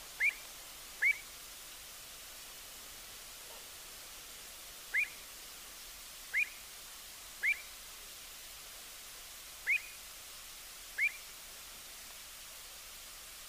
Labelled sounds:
Pied Avocet (Recurvirostra avosetta)